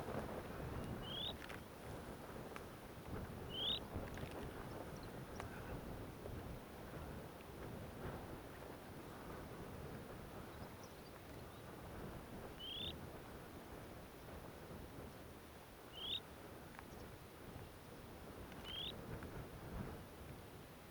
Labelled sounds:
Thick-billed Lark (Ramphocoris clotbey)
- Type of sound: call
- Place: Tagadilt Track, Boumalne Dades, Morocco
- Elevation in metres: 1600
- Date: 2022-02-24 11:00